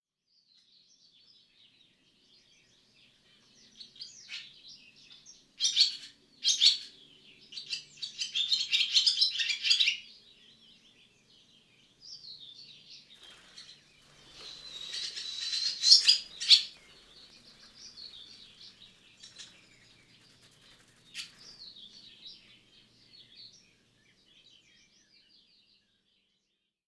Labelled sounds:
Barn Swallow (Hirundo rustica)
- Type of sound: begging call, call, song
- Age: adult, juvenile
- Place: Hijken, Midden-Drenthe, Drenthe, Netherlands
- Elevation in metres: 20
- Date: 2022-06-26 7:24